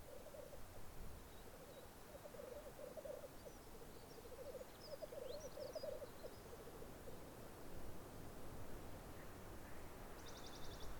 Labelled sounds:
Black Grouse (Lyrurus tetrix)
- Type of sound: song